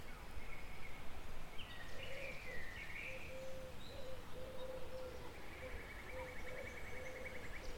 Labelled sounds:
Common Nightingale (Luscinia megarhynchos)
- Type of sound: song
- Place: Baix Camp (near Cambrils), Tarragona, Catalunya, Spain
- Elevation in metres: 0
- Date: 2020-06-07 10:30